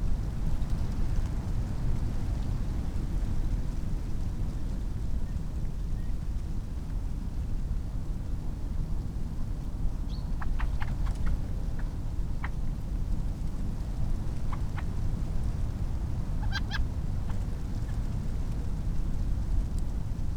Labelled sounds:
Fieldfare (Turdus pilaris)